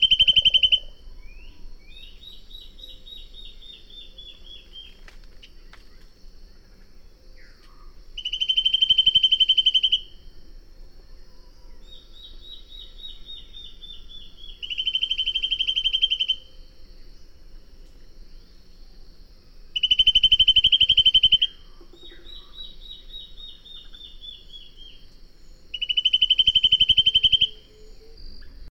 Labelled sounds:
Trilling Gnatwren (Ramphocaenus melanurus)
- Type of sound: song